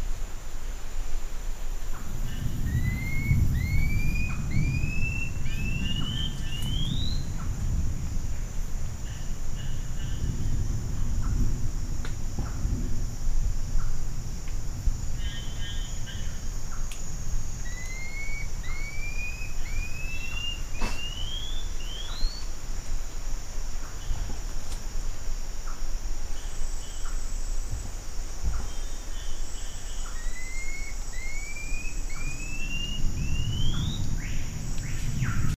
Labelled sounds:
Common Scale-backed Antbird (Willisornis poecilinotus)
- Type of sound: song